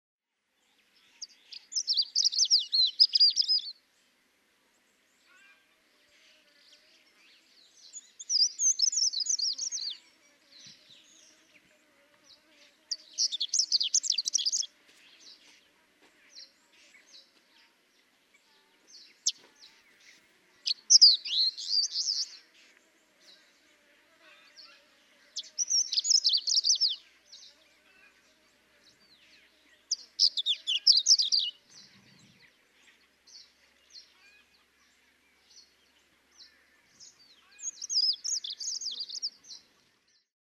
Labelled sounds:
Foxy Lark (Calendulauda alopex)
- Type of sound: song
- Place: West of Negele, Ethiopia
- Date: 2015-12-13 16:00